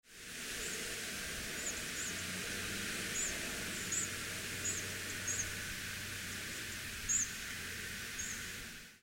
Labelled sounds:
Hawfinch (Coccothraustes coccothraustes)
- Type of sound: flight call
- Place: Zalk, Overijssel, Netherlands
- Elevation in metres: 0
- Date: 2017-10-14 09:00